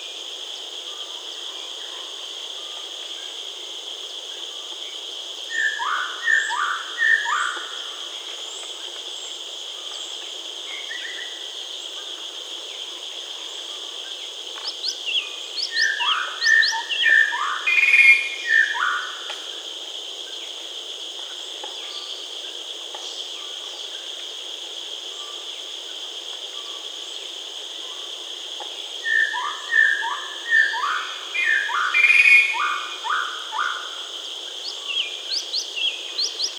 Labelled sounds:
Greater Racket-tailed Drongo (Dicrurus paradiseus)
- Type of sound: song